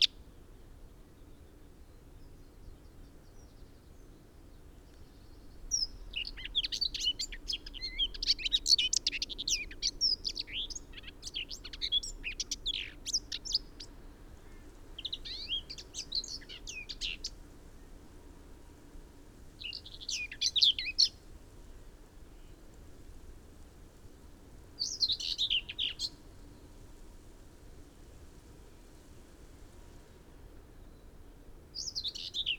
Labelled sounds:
Common Whitethroat (Curruca communis)
- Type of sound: song